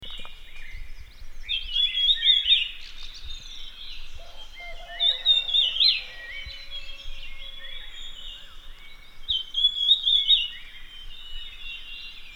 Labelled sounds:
Rusty-capped Fulvetta (Schoeniparus dubius)
- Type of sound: song
- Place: nr Wanmu Dujuanyan, east of Lijiang, Yunnan, China
- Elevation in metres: 2800
- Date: 2012-06-10 06:05
- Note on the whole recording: This song made at dawn before it was light enough to see the bird